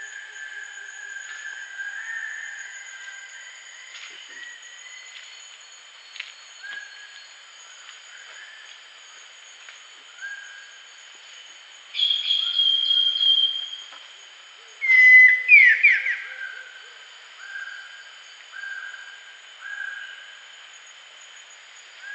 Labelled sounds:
Hook-billed Kingfisher (Melidora macrorrhina)
- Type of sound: song